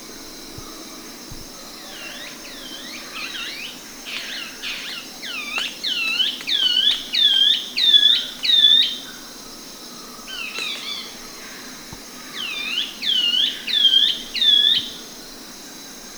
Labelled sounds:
Band-tailed Antwren (Myrmotherula urosticta)
- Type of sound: canto